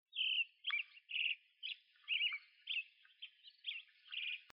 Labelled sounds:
American Robin (Turdus migratorius)
- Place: Santa Cruz, Santa Catarina, Nuevo León, Mexico
- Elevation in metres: 2500
- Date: 2021-05-08 13:30